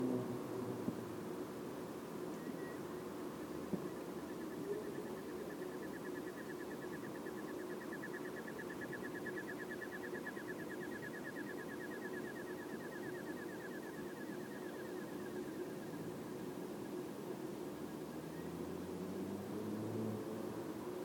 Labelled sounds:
Common Goldeneye (Bucephala clangula)
- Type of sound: nocturnal flight call, wing beats
- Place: Goeree-Overflakkee (near Ooltgensplaat), Goeree-Overflakkee, Zuid-Holland, Netherlands
- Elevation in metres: 0
- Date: 2021-04-12 21:48